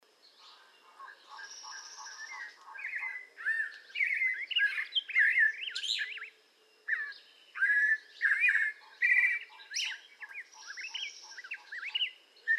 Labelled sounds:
Rufous-backed Thrush (Turdus rufopalliatus)
- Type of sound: song
- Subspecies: rufopalliatus
- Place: Arroyo La Aduana, Álamos, Sonora, Mexico
- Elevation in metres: 500
- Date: 2018-07-23 06:29
- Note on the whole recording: better after 6:18; not seen; seemed to fly off at end